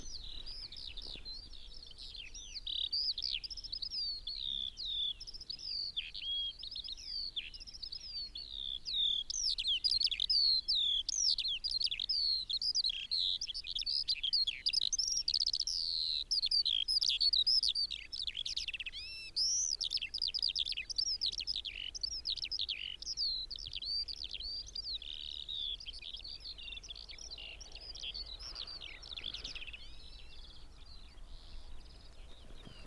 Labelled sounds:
Eurasian Skylark (Alauda arvensis)
- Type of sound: song
- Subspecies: arvensis
- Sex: male
- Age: adult
- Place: Ryedale District (near West Lutton), North Yorkshire, England, United Kingdom
- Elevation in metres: 110
- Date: 2021-06-19 07:14